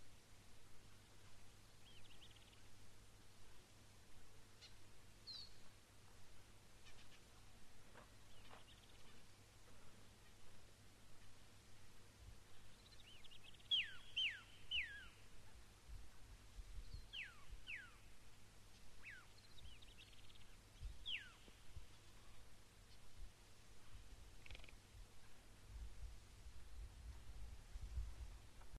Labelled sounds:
White-tailed Shrike-Tyrant (Agriornis albicauda)
- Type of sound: call